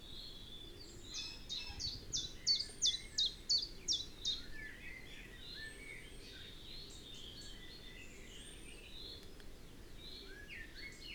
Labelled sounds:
Common Chiffchaff (Phylloscopus collybita)
- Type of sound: song
- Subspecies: collybita
- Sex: male
- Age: adult
- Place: Ryedale District (near West Lutton), North Yorkshire, England, United Kingdom
- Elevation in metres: 100
- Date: 2021-05-21 06:51
- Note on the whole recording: Chiffchaff song ... dpa 4060s in parabolic to MixPre3 ... not edited ... background noise ... and guinea flow